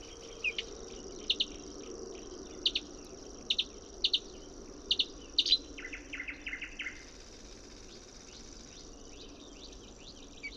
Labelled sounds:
Marsh Warbler (Acrocephalus palustris)